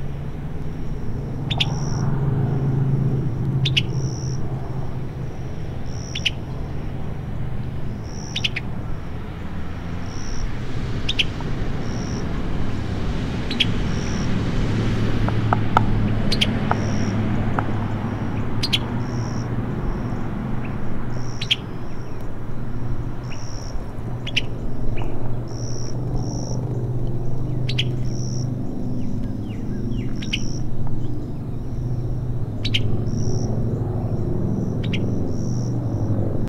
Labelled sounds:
Summer Tanager (Piranga rubra)
- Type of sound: call